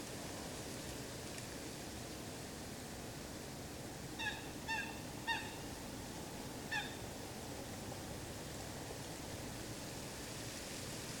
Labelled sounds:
Eurasian Coot (Fulica atra)
- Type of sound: nocturnal flight call
- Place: Moeskroen, Henegouwen, Waals Gewest, Belgium
- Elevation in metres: 30
- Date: 2020-06-08 00:15